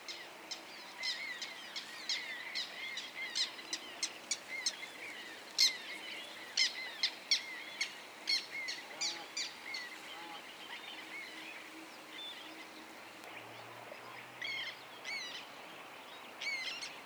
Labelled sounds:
Black Tern (Chlidonias niger)